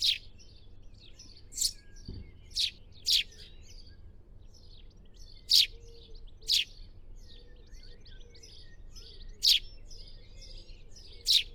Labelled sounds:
Eurasian Tree Sparrow (Passer montanus)
- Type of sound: call